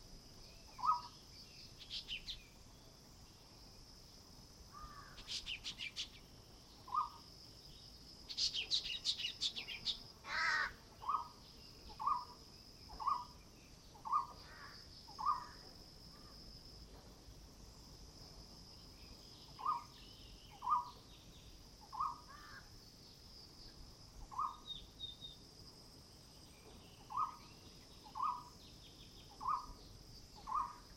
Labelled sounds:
Golden-throated Barbet (Psilopogon franklinii)
- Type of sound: call